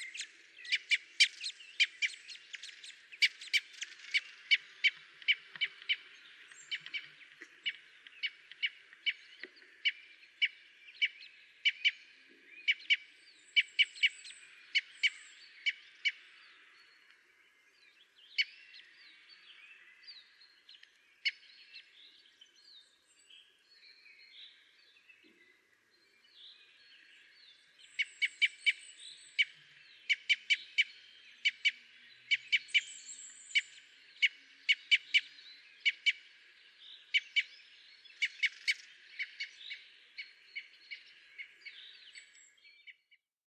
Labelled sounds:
Red Crossbill (Loxia curvirostra)